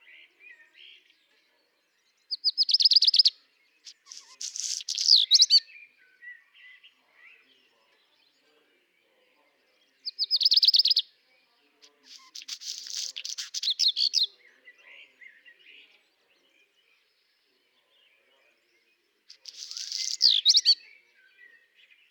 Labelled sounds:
Black Redstart (Phoenicurus ochruros)
- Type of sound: song